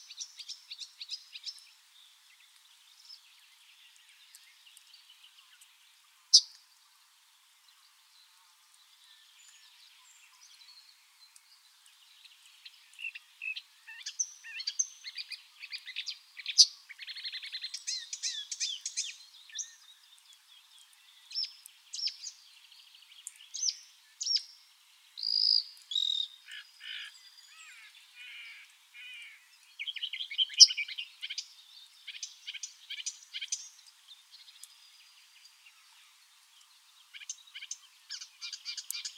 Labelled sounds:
Yellowhammer (Emberiza citrinella)
- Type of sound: call